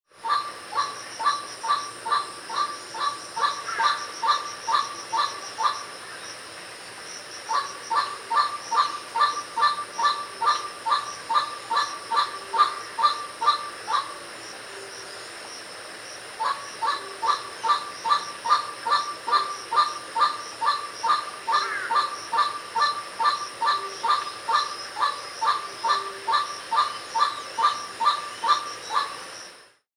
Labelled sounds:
White-breasted Waterhen (Amaurornis phoenicurus)
- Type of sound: call
- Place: Banna Park, Ishigaki-jima, Japan
- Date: 2015-05-26 6:30